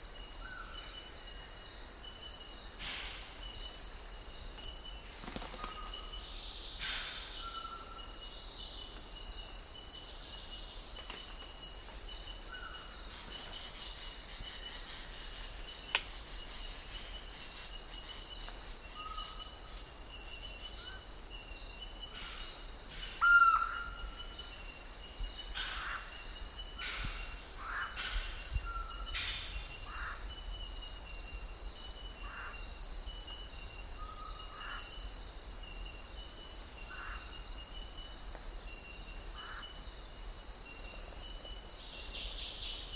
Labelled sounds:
Sao Tome Shorttail (Motacilla bocagii)
- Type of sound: song